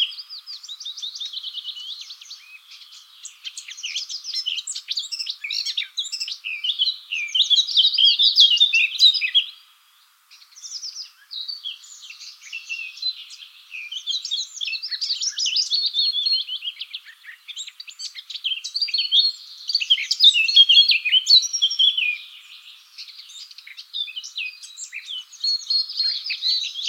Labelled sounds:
Eurasian Blackcap (Sylvia atricapilla)
- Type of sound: song